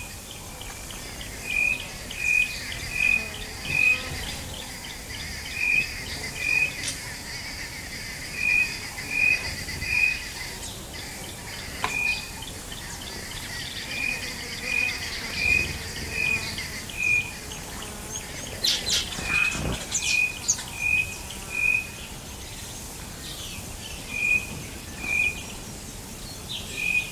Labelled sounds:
Barred Wren-Warbler (Calamonastes fasciolatus)
- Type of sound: call